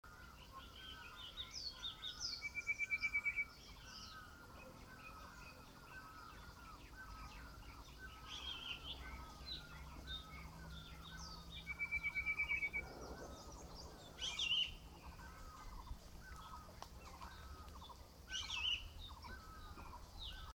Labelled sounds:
Black-chinned Babbler (Cyanoderma pyrrhops)
- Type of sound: call, song
- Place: Shanti Stupa, Pokhara, Nepal
- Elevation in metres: 1200
- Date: 2017-04-09 07:47